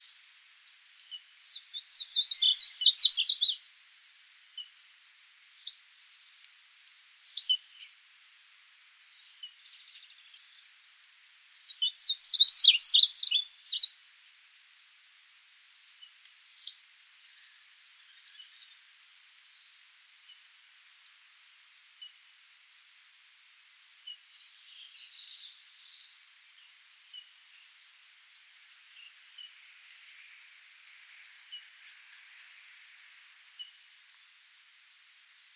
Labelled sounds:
Painted Bunting (Passerina ciris)
- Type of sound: call, song
- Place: Picture Canyon, Baca Co., Colorado, United States
- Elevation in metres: 1300
- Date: 2014-06-06 15:35